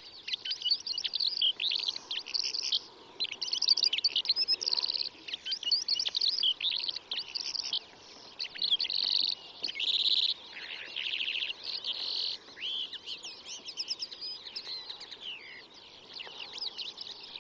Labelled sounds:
Calandra Lark (Melanocorypha calandra)